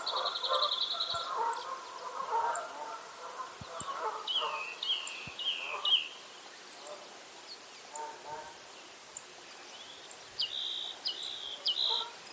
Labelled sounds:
Rock Wren (Salpinctes obsoletus)
- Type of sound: song